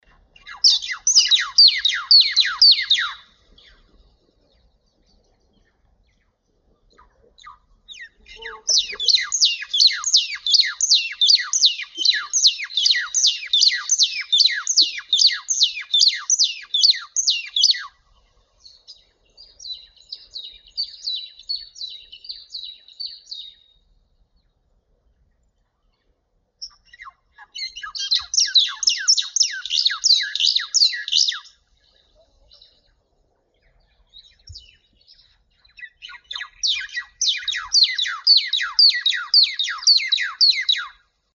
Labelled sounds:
White-browed Sparrow-Weaver (Plocepasser mahali)
- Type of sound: call
- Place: South Luangwa National Park Lodge, Zambia
- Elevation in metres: 510
- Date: 2003-09-01 09:00